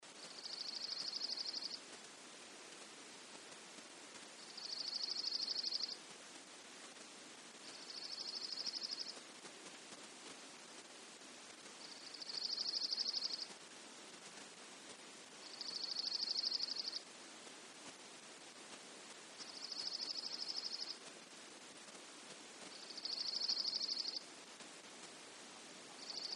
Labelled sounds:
Dark-eyed Junco (Junco hyemalis)
- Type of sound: song
- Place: Tanada Lake, Wrangell - St. Elias National Park, Alaska, United States
- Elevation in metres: 902
- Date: 2015-05-03 10:07